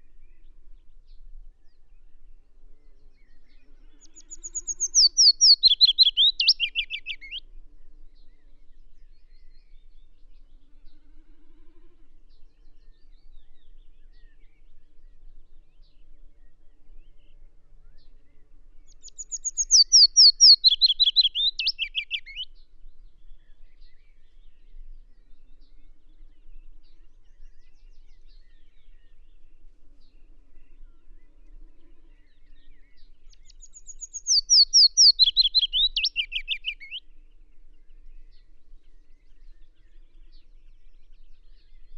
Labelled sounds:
Willow Warbler (Phylloscopus trochilus)
- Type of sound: song